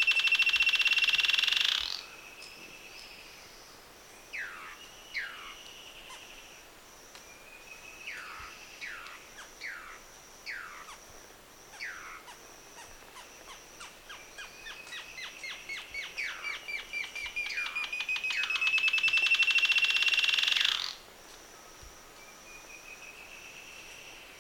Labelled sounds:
Blue-necked Jacamar (Galbula cyanicollis)
- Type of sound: song